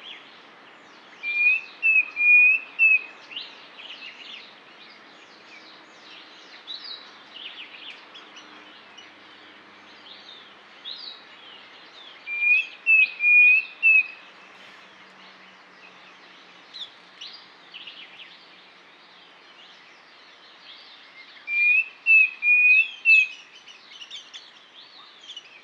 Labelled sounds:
Klaas's Cuckoo (Chrysococcyx klaas)
- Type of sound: song